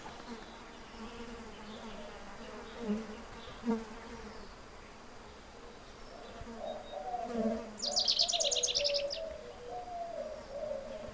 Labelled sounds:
Rufous-crowned Sparrow (Aimophila ruficeps)
- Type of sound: song